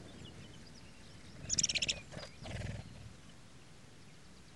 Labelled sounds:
Meadow Pipit (Anthus pratensis)
- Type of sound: flight call
- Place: Derrynafinnia, County Cork, Ireland
- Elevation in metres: 0
- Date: 2022-06-07 08:00